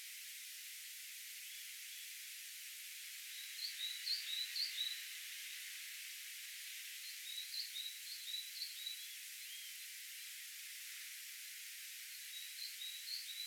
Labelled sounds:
Coal Tit (Periparus ater)
- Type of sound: song